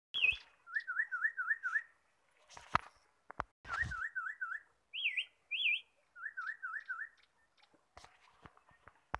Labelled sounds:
Rüppell's Robin-Chat (Cossypha semirufa)
- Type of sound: song
- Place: kwakilusu, oloitoktok, Kenya
- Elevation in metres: 1400
- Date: 2018-06-03 15:26
- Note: a bird immitating human whistles